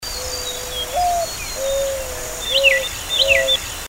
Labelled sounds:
Mourning Dove (Zenaida macroura)
- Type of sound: call
- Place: Kissimmee Prairie Preserve, Okeechobee, Florida, United States
- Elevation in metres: 20
- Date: 2013-04-13 10:00
- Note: Tried to cut out the Carolina Wren the sang over the top of this